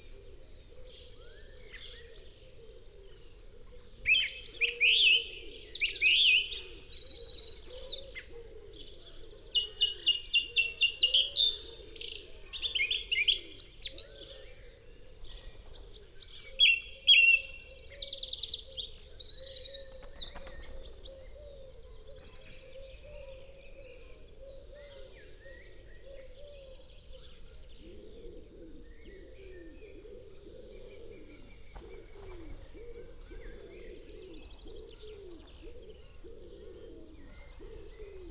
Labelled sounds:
Song Thrush (Turdus philomelos)